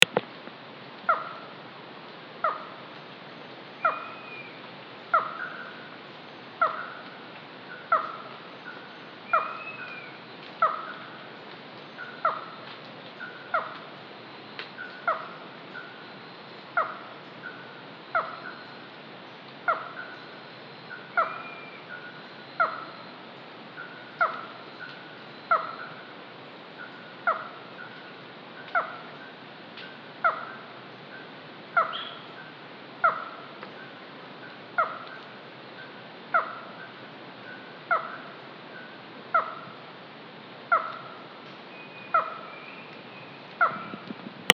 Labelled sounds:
Cryptic Forest Falcon (Micrastur mintoni)
- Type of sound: call
- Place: Reserva Natural da Vale do Rio Doce, ES, Brazil
- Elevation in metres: 40
- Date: 2012-07-29 10:00
- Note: It is the first recording of the voice of the population of the the Atlantic Forest